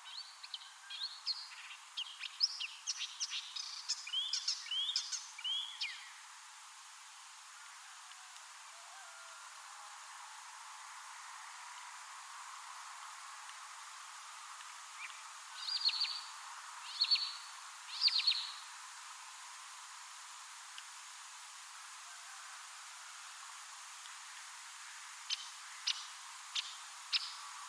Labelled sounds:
Marsh Warbler (Acrocephalus palustris)
- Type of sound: song